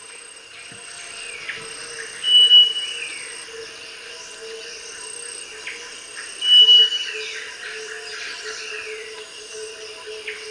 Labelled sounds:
Blackcap Illadopsis (Illadopsis cleaveri)
- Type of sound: song